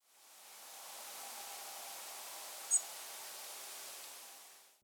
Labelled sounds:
European Robin (Erithacus rubecula)
- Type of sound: call, flight call, nocturnal flight call
- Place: Arnhem, Arnhem, Gelderland, Netherlands
- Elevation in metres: 10
- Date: 2018-09-13 02:24